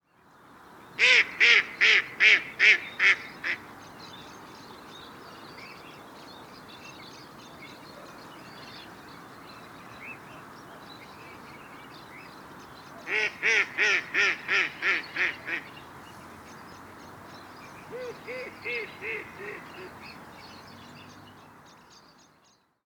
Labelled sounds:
Mallard (Anas platyrhynchos)
- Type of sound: call
- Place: Luz de Tavira, Tavira, Faro, Portugal
- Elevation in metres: 0
- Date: 2022-02-11 18:16